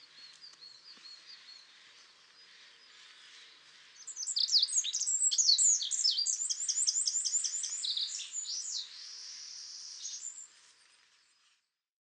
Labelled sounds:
Olive-backed Pipit (Anthus hodgsoni)